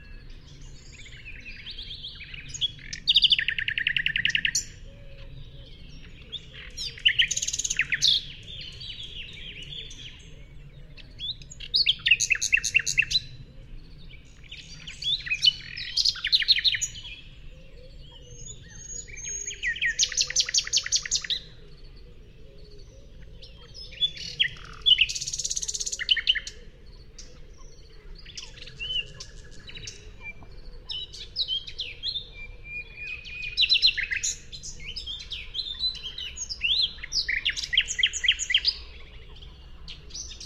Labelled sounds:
Common Nightingale (Luscinia megarhynchos)
- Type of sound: song